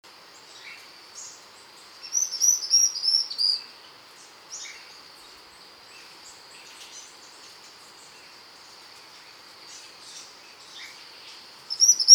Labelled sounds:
Squamate Antbird (Myrmoderus squamosus)
- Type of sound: song
- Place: Intervales State Park. Carmo road, Brazil
- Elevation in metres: 900
- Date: 2002-08-11 15:47
- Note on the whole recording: montane forest - female-plumaged bird